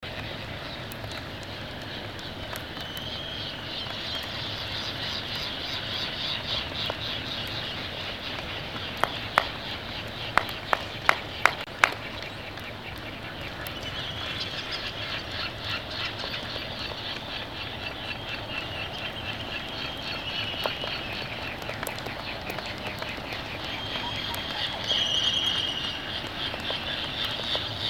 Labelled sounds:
Laysan Albatross (Phoebastria immutabilis)
- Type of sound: call, song
- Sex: female, male
- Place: Sand Island Midway Atoll, United States
- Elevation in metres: 10
- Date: 1997-12-27 05:00
- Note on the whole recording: Laysan Albatross soundscape ... drizzling ... B Barracks ... open single point stereo mic ... mic 4m from male on nest ... generally all other birds on nests ... birds clappering bills to collect water droplets ... or just seeming to make contact with neighbours ... talking to egg noises etc ... XC119782 is a continuation of this track